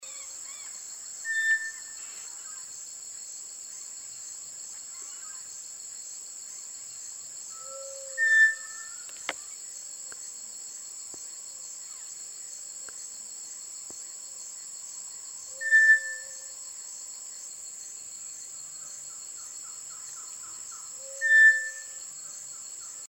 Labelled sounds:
Cinereous Tinamou (Crypturellus cinereus)
- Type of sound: song
- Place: Caño Lagunilla - Morelia, Caquetá, Colombia
- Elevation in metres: 240
- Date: 2021-01-16 08:00